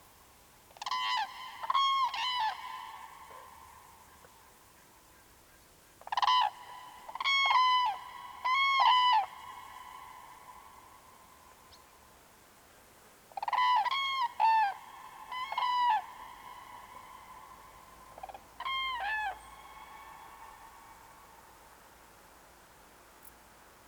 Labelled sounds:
Common Crane (Grus grus)
- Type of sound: flight call
- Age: adult
- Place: Gmina Krzemieniewo (near Karchowo), leszczyński, Wielkopolskie, Poland
- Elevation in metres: 80
- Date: 2021-08-02 11:20
- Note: Meadows in a very small river valley between coniferous forest. 2 adults just after taking off. Recorder Zoom H5 + Sennheiser MKE600. No edit